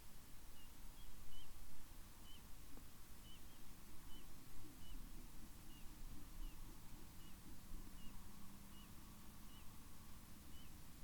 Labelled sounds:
Little Ringed Plover (Charadrius dubius)
- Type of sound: nocturnal flight call